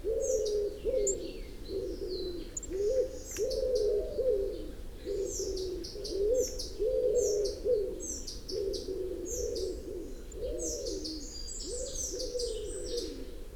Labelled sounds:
Spotted Flycatcher (Muscicapa striata)
- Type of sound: call